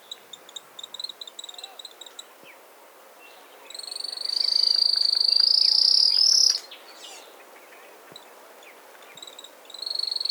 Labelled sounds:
Slender-billed Inezia (Inezia tenuirostris)
- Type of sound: song